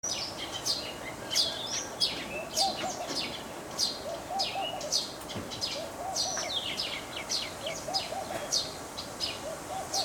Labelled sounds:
Eurasian Tree Sparrow (Passer montanus)
- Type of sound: call, song
- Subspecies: dilutus
- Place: Tashkent, Tashkent Province, Uzbekistan
- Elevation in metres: 440
- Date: 2014-05-12 04:30